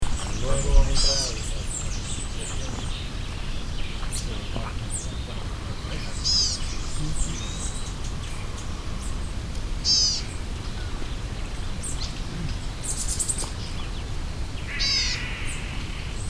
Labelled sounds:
White-browed Gnatcatcher (Polioptila bilineata)
- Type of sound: call
- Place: Bosque de Pómac, north of Chiclayo, Lambayeque, Peru
- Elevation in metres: 200
- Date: 2008-08-01 7:30